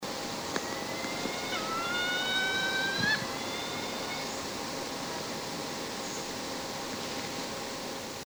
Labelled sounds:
Grey-breasted Mountain Toucan (Andigena hypoglauca)
- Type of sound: call
- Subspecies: lateralis
- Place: Huánuco: Carpish Tunnel, Peru
- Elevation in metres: 2760
- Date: 1983-08-08